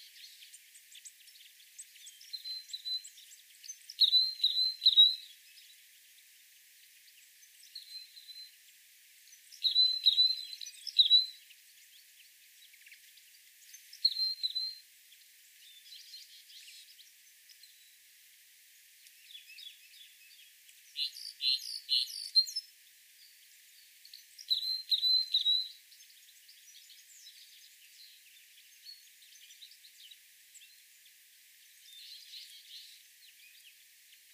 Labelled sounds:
Red Crossbill (Loxia curvirostra)
- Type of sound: song